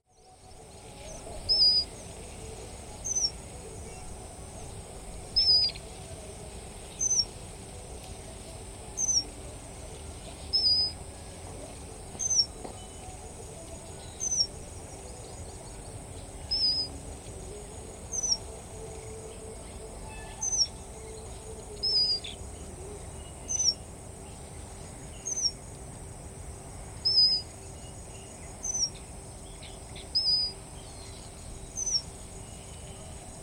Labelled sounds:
Red Avadavat (Amandava amandava)
- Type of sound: call
- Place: Hanchinal, Bijapur, Karnataka, India
- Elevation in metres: 550
- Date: 2019-12-27 07:30